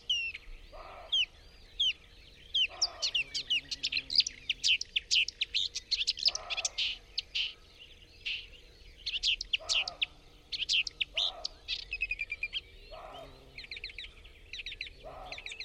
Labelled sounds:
Marsh Warbler (Acrocephalus palustris)
- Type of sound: song